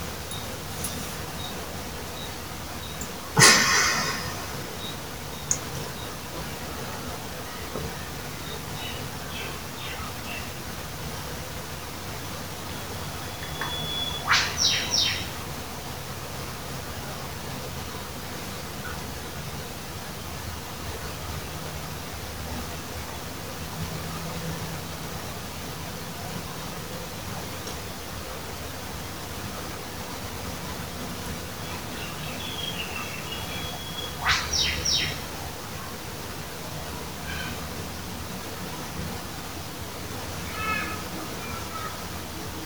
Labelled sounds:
Eastern Whipbird (Psophodes olivaceus)